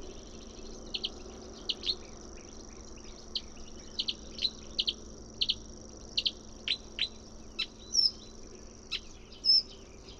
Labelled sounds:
Marsh Warbler (Acrocephalus palustris)